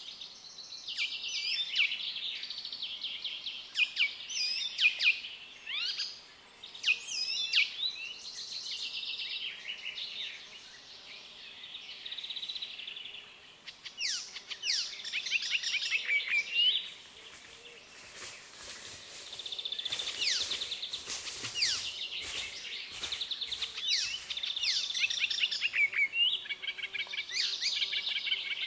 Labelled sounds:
Icterine Warbler (Hippolais icterina)
- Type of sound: song